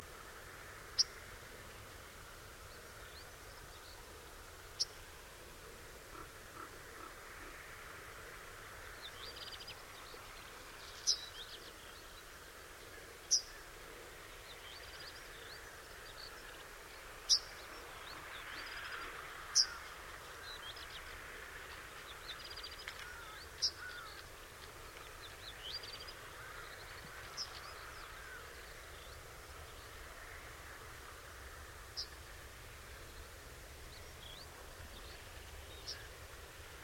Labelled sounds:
Yellowhammer (Emberiza citrinella)
- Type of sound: call
- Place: Pyrénées National Park (near Arbéost), Hautes-Pyrénées, Midi-Pyrénées, France
- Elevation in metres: 1400
- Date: 2019-03-28 08:00